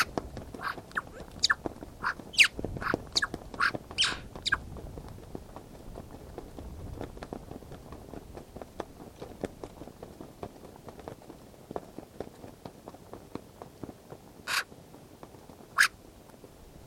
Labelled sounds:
Alpine Chough (Pyrrhocorax graculus)
- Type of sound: song